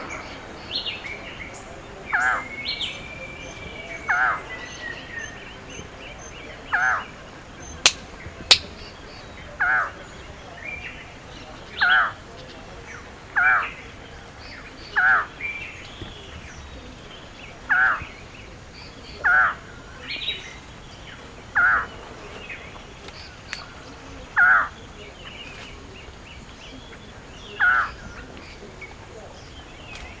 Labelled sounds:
Black-backed Antshrike (Thamnophilus melanonotus)
- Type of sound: song
- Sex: male
- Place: near La Minca below RNA El Dorado, Sierra de Santa Marta, Magdalena, Colombia
- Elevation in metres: 800
- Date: 2016-04-03 09:00